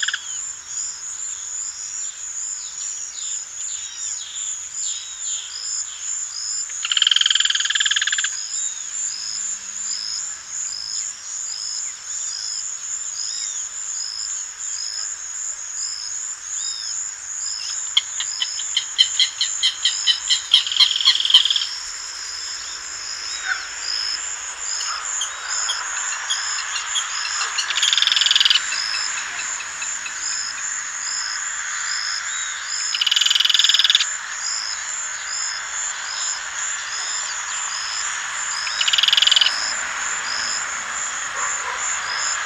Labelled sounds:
Yellow-chinned Spinetail (Certhiaxis cinnamomeus)
- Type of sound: song